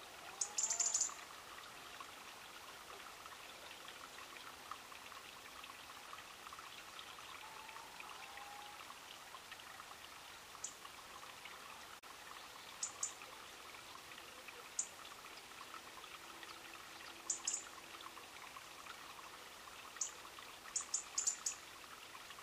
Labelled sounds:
European Robin (Erithacus rubecula)
- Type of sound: call